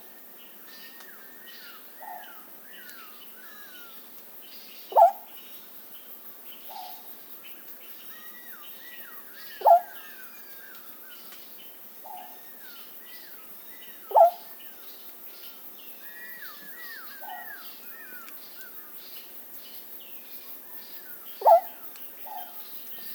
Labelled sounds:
Rufous-headed Ground Roller (Atelornis crossleyi)
- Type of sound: song